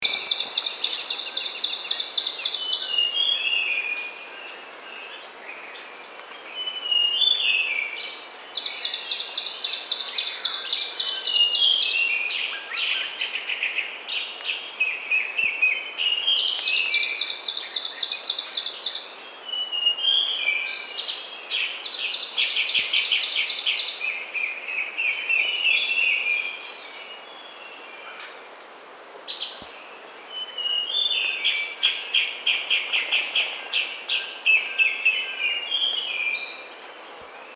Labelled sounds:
Chapin's Apalis (Apalis chapini)
- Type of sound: song
- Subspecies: strausae
- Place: Chowo Forest patch, Nyika NP, Malawi
- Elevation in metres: 2200
- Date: 2015-11-30 15:36